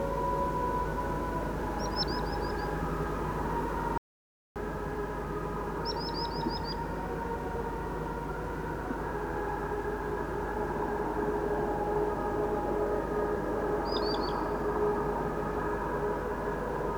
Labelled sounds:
Common Sandpiper (Actitis hypoleucos)
- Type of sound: call, nocturnal flight call
- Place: Nävekvarn, Nyköping Municipality, Södermanlands län, Sweden
- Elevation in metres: 40
- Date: 2021-05-01 22:14